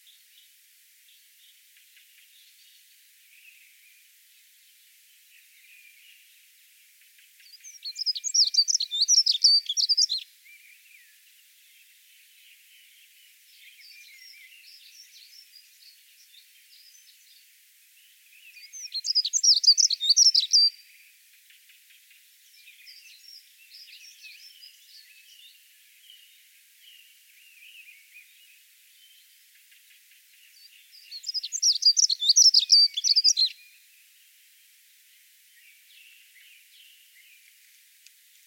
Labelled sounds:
Dunnock (Prunella modularis)
- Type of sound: song